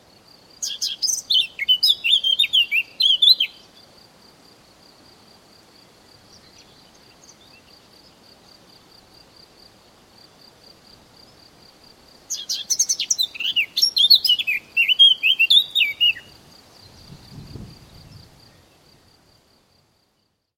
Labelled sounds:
Eurasian Blackcap (Sylvia atricapilla)
- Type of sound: song